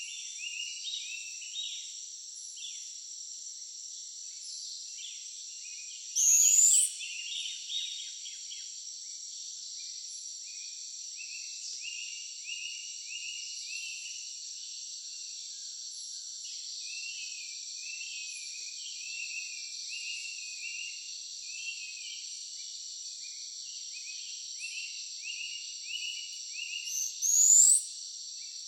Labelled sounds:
Eye-ringed Flatbill (Rhynchocyclus brevirostris)
- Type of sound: call